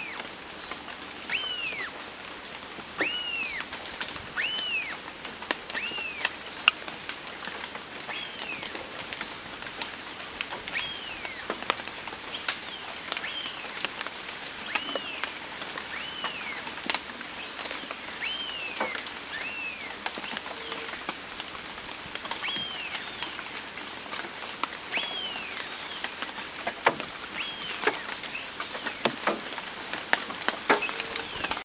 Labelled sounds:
Red-billed Curassow (Crax blumenbachii)
- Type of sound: call